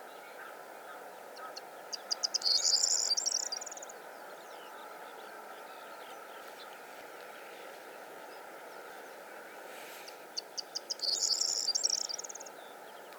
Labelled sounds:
Corn Bunting (Emberiza calandra)
- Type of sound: song
- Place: Zwevegem, West-Vlaanderen, Vlaams Gewest, Belgium
- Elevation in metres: 20
- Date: 2014-04-21 07:00